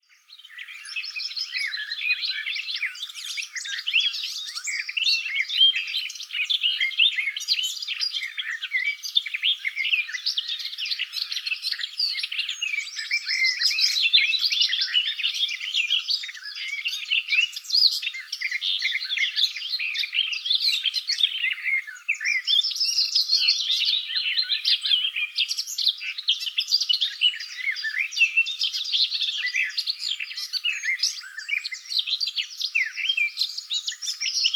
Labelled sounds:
Garden Warbler (Sylvia borin)
- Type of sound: song
- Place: Heide-Ruesdorfer Moor 1, Dithmarschen, Schleswig-Holstein, Germany
- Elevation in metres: 0
- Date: 2013-05-17 09:10
- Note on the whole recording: In a group of shrubs and trees in former bogland. Two males rivalling